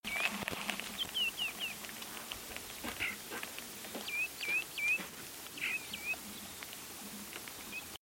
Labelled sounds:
Karoo Chat (Emarginata schlegelii)
- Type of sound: call
- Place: Victoria West, Bo-Karoo, Northern Cape, South Africa
- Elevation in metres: 1300
- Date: 2016-08-12 16:30
- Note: Bird seen and heard calling from a bush in the dry Karoo area near Loxton